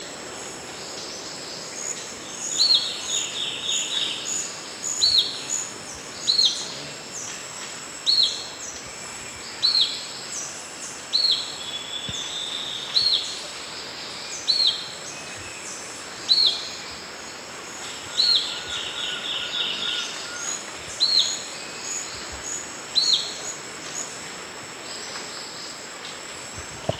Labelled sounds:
Grey-crowned Flatbill (Tolmomyias poliocephalus)
- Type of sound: song
- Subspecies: klagesi
- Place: Km 67 area, Bolivar 100 -, Venezuela
- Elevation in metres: 200
- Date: 2002-08-03 10:00